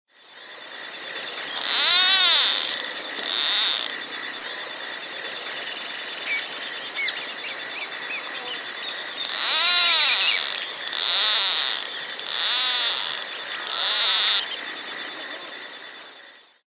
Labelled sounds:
White-tipped Plantcutter (Phytotoma rutila)
- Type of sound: song
- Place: Ceibas, Entre Rios, Argentina
- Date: 2001-01-12